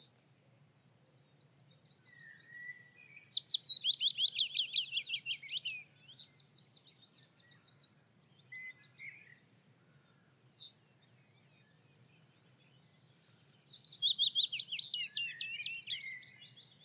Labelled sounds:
Willow Warbler (Phylloscopus trochilus)
- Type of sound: song
- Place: Oder-Spree (near Spreenhagen), Brandenburg, Germany
- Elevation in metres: 40
- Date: 2022-05-08 05:43